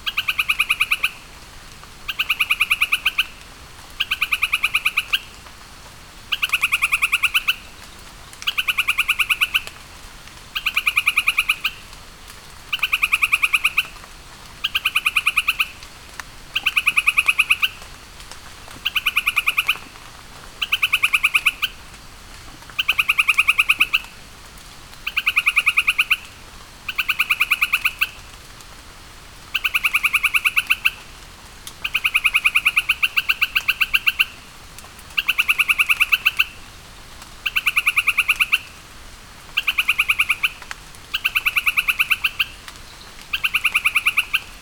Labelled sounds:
White-crowned Tapaculo (Scytalopus atratus)
- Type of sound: song